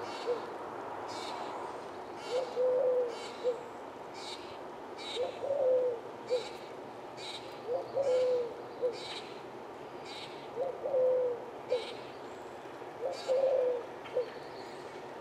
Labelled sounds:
Eurasian Collared Dove (Streptopelia decaocto)